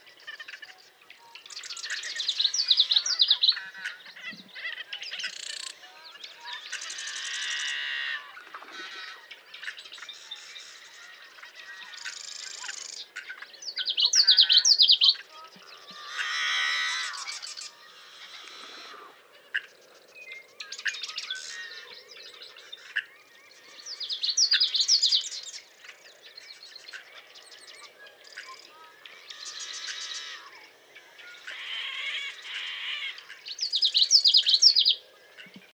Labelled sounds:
Marsh Wren (Cistothorus palustris)
- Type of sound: song